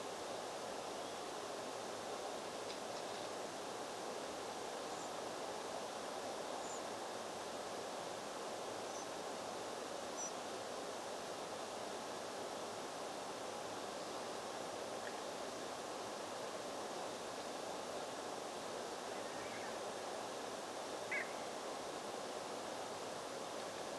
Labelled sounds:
Little Bittern (Ixobrychus minutus)
- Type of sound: nocturnal flight call